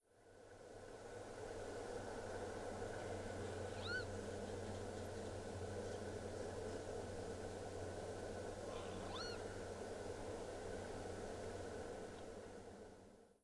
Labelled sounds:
Northern Lapwing (Vanellus vanellus)
- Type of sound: nocturnal flight call
- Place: Landsort, Nynäshamn Municipality, Stockholms län, Sweden
- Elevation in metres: 10
- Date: 2021-04-01 04:00